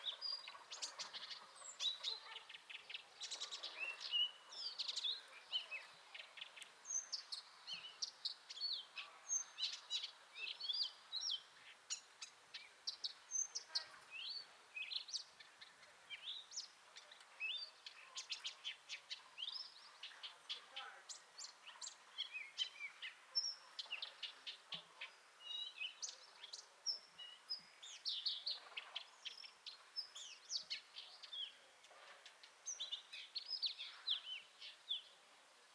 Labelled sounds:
Blyth's Reed Warbler (Acrocephalus dumetorum)
- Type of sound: song
- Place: Hel, Powiat pucki, Pomorskie, Poland
- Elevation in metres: 0
- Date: 2021-05-22 09:30